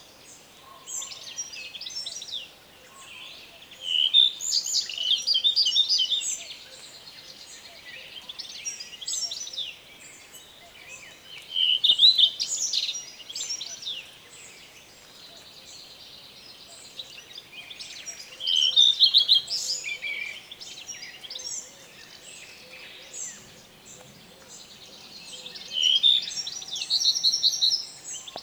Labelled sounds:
Common Redstart (Phoenicurus phoenicurus)
- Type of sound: song